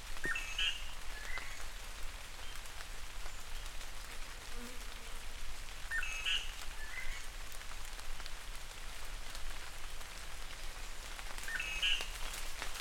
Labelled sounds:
Rufous Treepie (Dendrocitta vagabunda)
- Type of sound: song